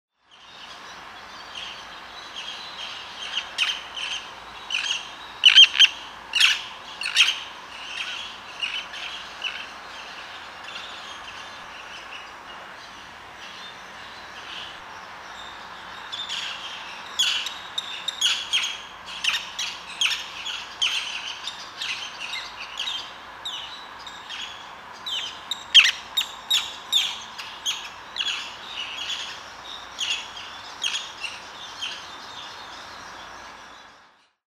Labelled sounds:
Roseate Tern (Sterna dougallii)
- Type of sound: flight call
- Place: Marathon, Monroe, Florida, United States
- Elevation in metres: 0
- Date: 2014-05-25 07:26
- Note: pair in flight, third in flight at 0:24 flying near building where I presume they nest